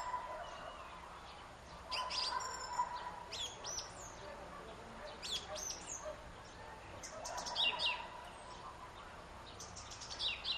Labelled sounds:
Song Thrush (Turdus philomelos)
- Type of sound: song